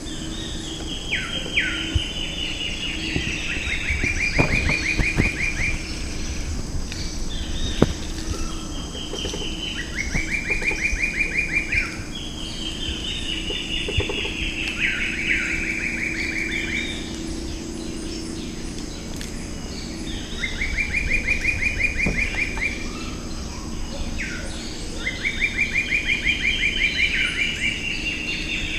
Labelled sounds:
White-eyed Attila (Attila bolivianus)
- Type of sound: call
- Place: São Sebastião do Uatumã, Amazonas, Brazil
- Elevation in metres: 10
- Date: 2016-07-05 07:00